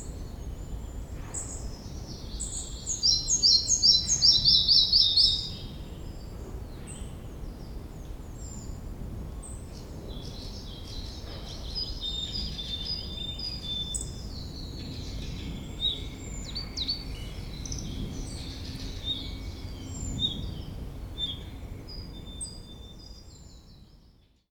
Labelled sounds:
Red-breasted Flycatcher (Ficedula parva)